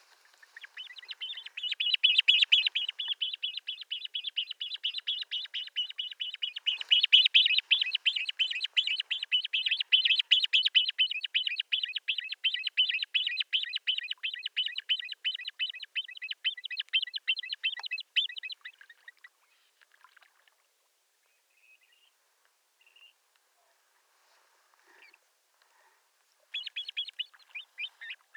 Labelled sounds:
Western Grebe (Aechmophorus occidentalis)